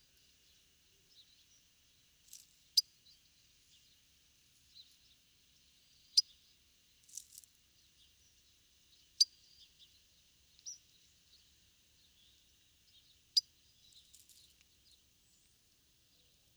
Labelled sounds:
Blue Grosbeak (Passerina caerulea)
- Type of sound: call